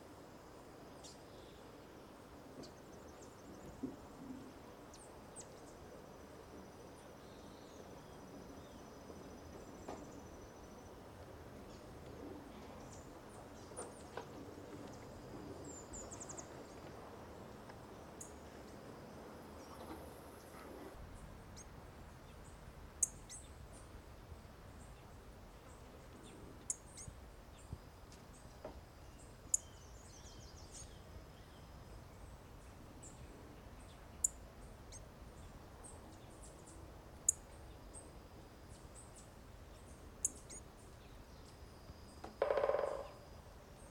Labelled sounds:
Guayaquil Woodpecker (Campephilus gayaquilensis)
- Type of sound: drumming